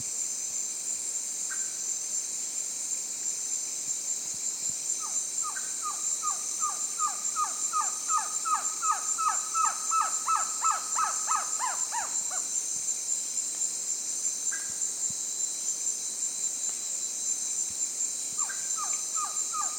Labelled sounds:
Green-backed Trogon (Trogon viridis)
- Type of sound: song